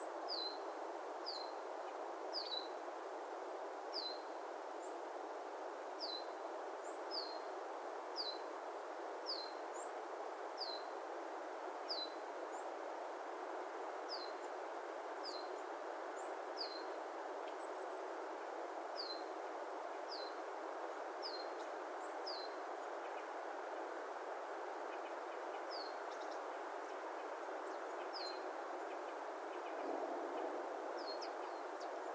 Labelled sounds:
Red Crossbill (Loxia curvirostra)
- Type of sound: call